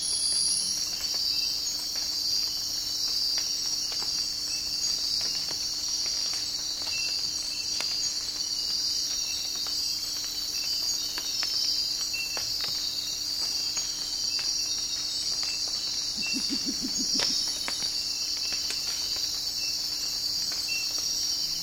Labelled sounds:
Spectacled Owl (Pulsatrix perspicillata)